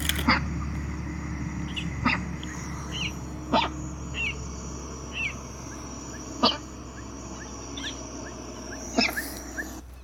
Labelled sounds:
Spotted Rail (Pardirallus maculatus)
- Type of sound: call
- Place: Botucatu, São Paulo, Brazil
- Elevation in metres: 850
- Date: 2019-04-14 08:00